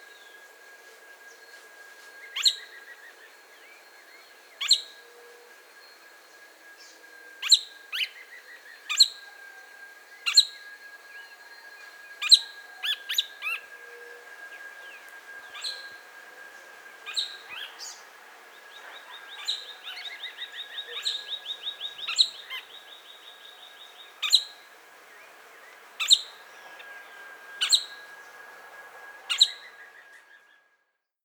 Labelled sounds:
Streaked Flycatcher (Myiodynastes maculatus)
- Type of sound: call